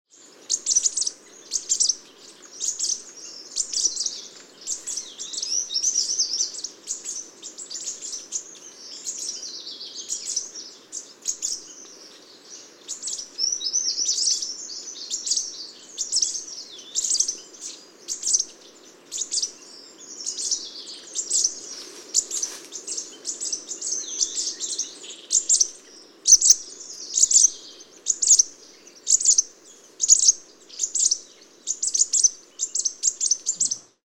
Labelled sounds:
Green-tailed Sunbird (Aethopyga nipalensis)
- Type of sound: call
- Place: Eagle Nest pass area, Arrunachal Pradesh, India
- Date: 2018-03-31 10:00